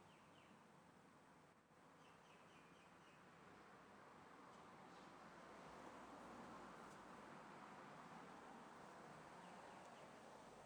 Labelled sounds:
Common Myna (Acridotheres tristis)
- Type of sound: song